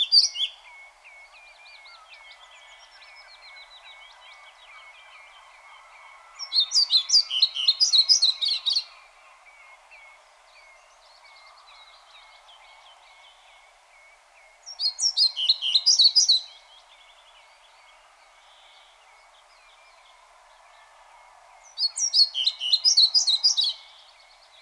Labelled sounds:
European Pied Flycatcher (Ficedula hypoleuca)